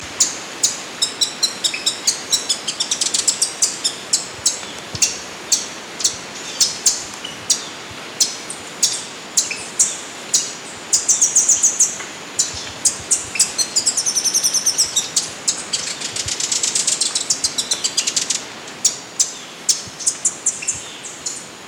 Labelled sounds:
Guira Tanager (Hemithraupis guira)
- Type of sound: call, song
- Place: El Pauji road, Bolivar, Venezuela
- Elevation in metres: 750
- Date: 2002-07-31 11:00
- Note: ID certainty 100%. (Archiv. tape 156 side B track 52 seq. A)